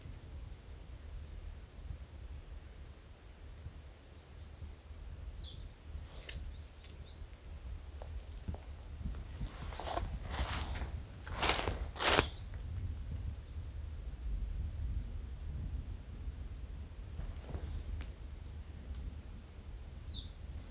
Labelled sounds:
Hume's Leaf Warbler (Phylloscopus humei)
- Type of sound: call
- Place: Nyord Kirkegård, Nyord, Møn, Denmark
- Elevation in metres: 0
- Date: 2022-12-02 09:48